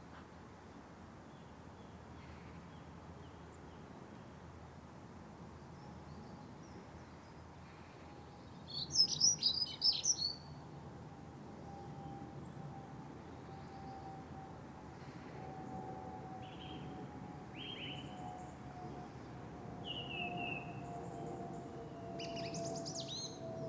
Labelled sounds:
Song Thrush (Turdus philomelos)